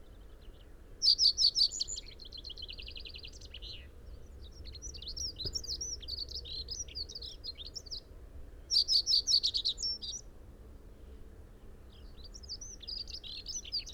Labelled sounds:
Common Reed Bunting (Emberiza schoeniclus)
- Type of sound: song